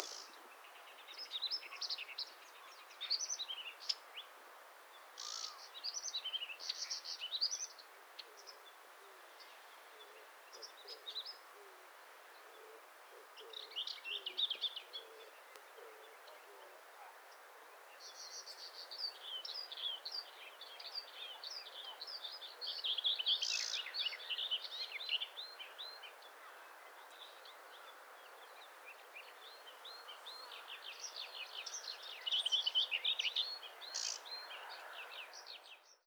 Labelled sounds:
Large-billed Reed Warbler (Acrocephalus orinus)
- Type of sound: call, song, subsong
- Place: Shughnon, Gorno-Badakhshan Autonomous Province, Tajikistan
- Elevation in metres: 2000
- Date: 2022-06-17 07:30